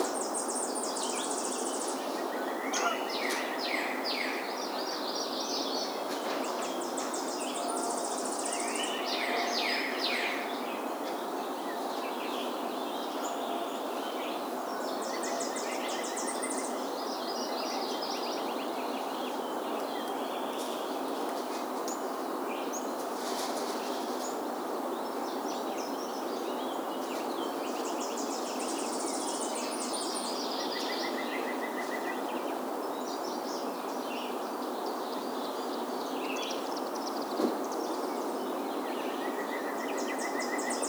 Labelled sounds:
Blackpoll Warbler (Setophaga striata)